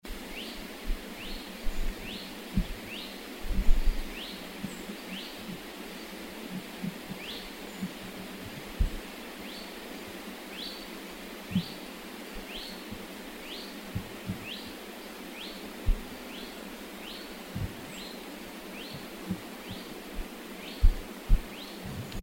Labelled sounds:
Olivaceous Woodcreeper (Sittasomus griseicapillus)
- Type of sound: call
- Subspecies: sylviellus
- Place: Serra do Lopo, Extrema, Minas Gerais State, Brazil
- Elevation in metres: 1600
- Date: 2011-01-27 11:00